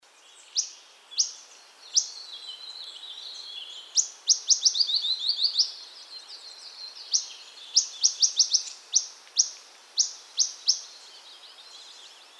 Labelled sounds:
Chinese Leaf Warbler (Phylloscopus yunnanensis)
- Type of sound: call
- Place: Jiuzhaigou National Park, Sichuan, China
- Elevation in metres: 2400
- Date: 2006-05-16 08:30